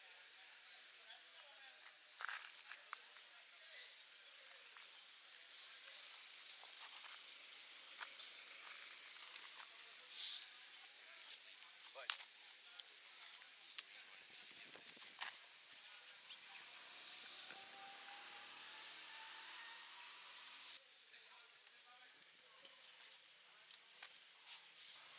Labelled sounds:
Glaucous Tanager (Thraupis glaucocolpa)
- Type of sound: song
- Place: Colosó, Sucre, Colombia
- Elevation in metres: 160
- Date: 2017-02-18 13:30
- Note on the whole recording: Singing from small trees in town plaza. Recording filtered and spliced